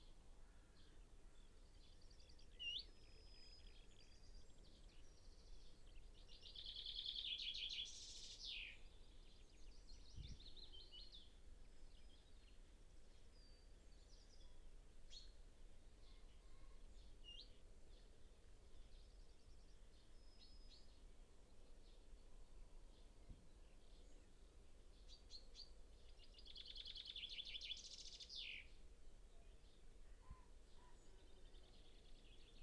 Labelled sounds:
Willow Warbler (Phylloscopus trochilus)
- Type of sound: call
- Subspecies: trochilus
- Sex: female
- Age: adult
- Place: Ryedale District (near Weaverthorpe), North Yorkshire, England, United Kingdom
- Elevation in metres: 130
- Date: 2023-06-03 06:22
- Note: Willow warbler call ... not edited ... background noise ... close to nest site